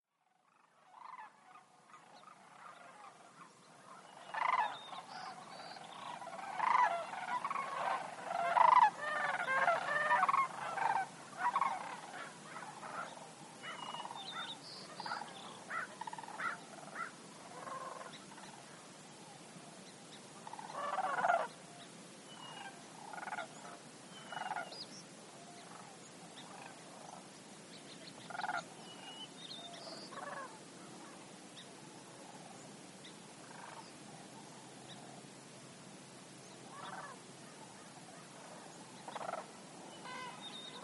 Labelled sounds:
Sandhill Crane (Antigone canadensis)
- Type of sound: call
- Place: Bosque del Apache NWR, United States
- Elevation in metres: 1400
- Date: 2017-11-03 9:03
- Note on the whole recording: A large flock of a few hundred, in a field/wetland, mostly on the ground, some flying in and out. Recorded on my iPhone, using Rode Rec, with a Rode iXY microphone